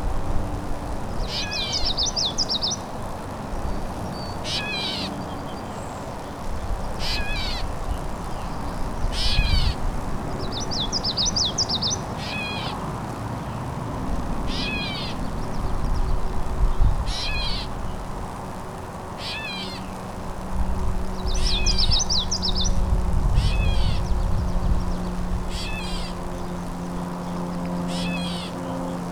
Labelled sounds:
Common Yellowthroat (Geothlypis trichas)
- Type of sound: song